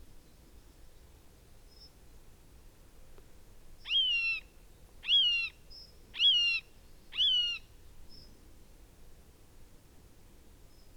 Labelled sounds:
Common Buzzard (Buteo buteo)
- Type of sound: call